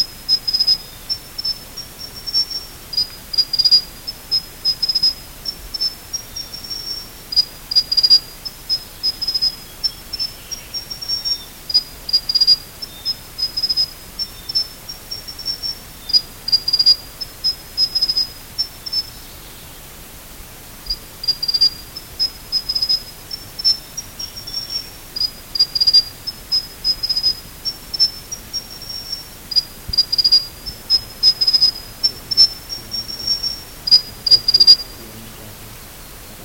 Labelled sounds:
Spotted Elachura (Elachura formosa)
- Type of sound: song